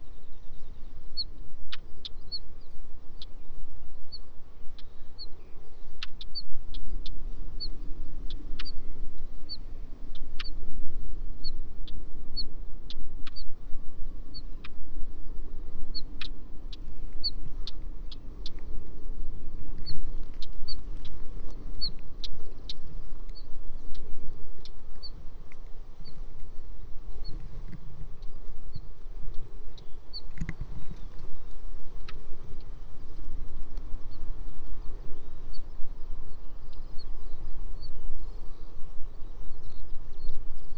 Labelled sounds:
Northern Wheatear (Oenanthe oenanthe)
- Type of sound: call